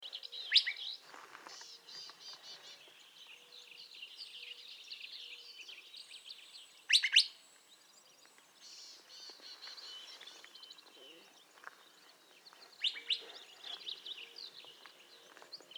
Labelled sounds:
Curve-billed Thrasher (Toxostoma curvirostre)
- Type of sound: call
- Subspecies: celsum
- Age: adult
- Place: San Bernardino National Wildlife Refuge, Cochise County, Arizona, United States
- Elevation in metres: 1100
- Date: 2022-08-13 08:13
- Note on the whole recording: seemed to be moving around the west mesa dropoff, looking for other Curve-billed Thrashers in an area where there normally aren't; so probably a dispersing, migrating, wandering around individual, but probably from not too far away from a breeding area; from 4 m up on top of a tall mesquite; Chiricahua celsum type